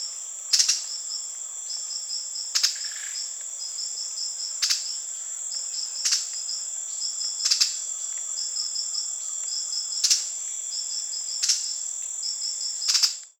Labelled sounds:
Cinnamon-rumped Foliage-gleaner (Philydor pyrrhodes)
- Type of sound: call
- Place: Reserva Natural Palmarí, Rio Javarí, AM, Brazil
- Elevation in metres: 80
- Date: 2018-10-22 10:00